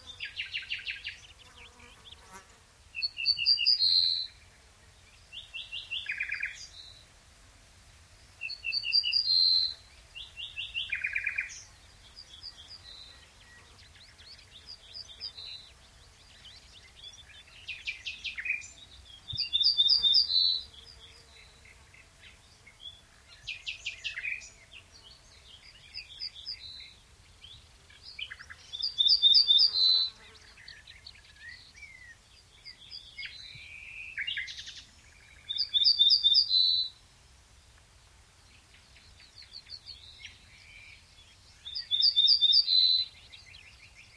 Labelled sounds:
Ortolan Bunting (Emberiza hortulana)
- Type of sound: song